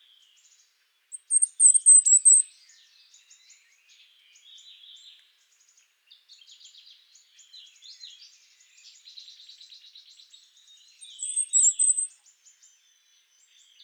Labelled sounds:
Chestnut-crowned Warbler (Phylloscopus castaniceps)
- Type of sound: song
- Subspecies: sinensis
- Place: Hu Ping Shan NNR, Hunan province, China
- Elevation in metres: 1750
- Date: 2017-05-26 07:30
- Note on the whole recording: Evergreen broadleaf secondary forest. Normalised, 7dB NR, 12dB 2kHz